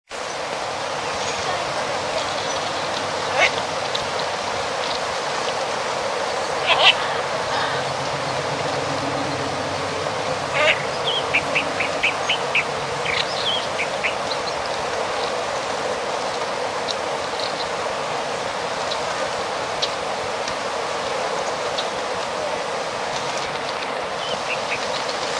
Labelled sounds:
White-faced Ibis (Plegadis chihi)
- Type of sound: song
- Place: Reserva Ecológica Costanera Sur, Buenos Aires, Argentina
- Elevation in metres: 0
- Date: 2004-03-28